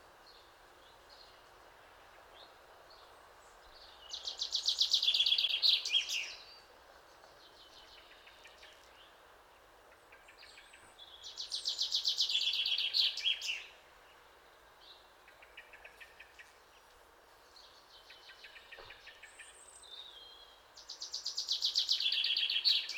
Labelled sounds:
Common Chaffinch (Fringilla coelebs)
- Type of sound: song